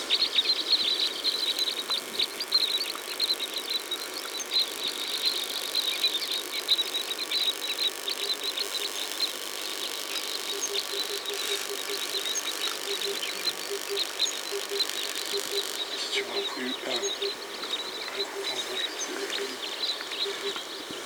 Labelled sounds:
Red Crossbill (Loxia curvirostra)
- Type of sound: flight call
- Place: Road to Teplie Ozera, Irkutsk Oblast, Russian Federation
- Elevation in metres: 480
- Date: 2019-06-21 05:00